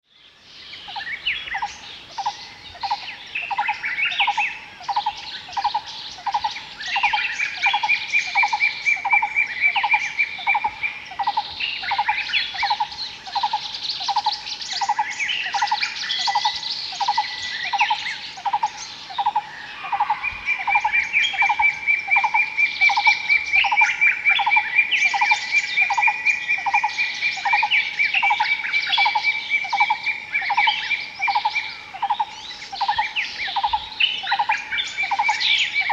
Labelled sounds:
Green-eared Barbet (Psilopogon faiostrictus)
- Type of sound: song
- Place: Cat Tien National Park, Cochinchina, Vietnam
- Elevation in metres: 370